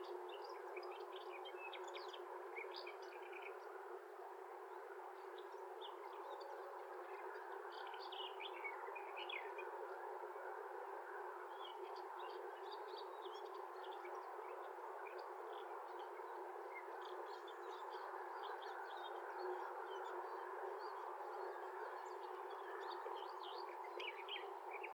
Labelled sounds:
Garden Warbler (Sylvia borin)
- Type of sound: subsong